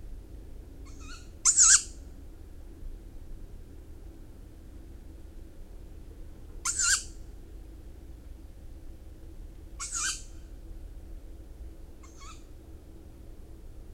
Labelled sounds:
Tawny Owl (Strix aluco)
- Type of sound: begging call